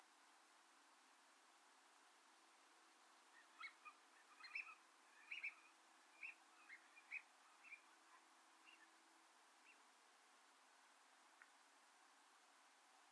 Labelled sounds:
Eurasian Wigeon (Mareca penelope)
- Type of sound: nocturnal flight call
- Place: Great Britain (near Nafferton), East Riding of Yorkshire, England, United Kingdom
- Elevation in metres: 10
- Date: 2020-10-28 18:24
- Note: A small party of wigeon over the garden just after I started recording. I have put a high pass filter at 800hz, amplified the recording by 10dB and applied noise reduction to the recording